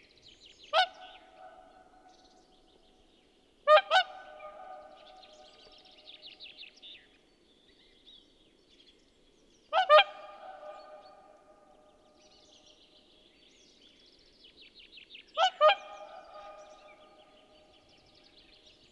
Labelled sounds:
Whooper Swan (Cygnus cygnus)
- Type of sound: alarm call